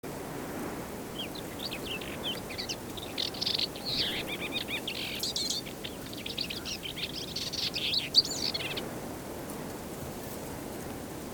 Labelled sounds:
Paddyfield Warbler (Acrocephalus agricola)
- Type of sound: song
- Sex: male
- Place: Kazaly District, Kyzylorda Province, Kazakhstan
- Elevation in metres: 90
- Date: 2014-05-16 05:30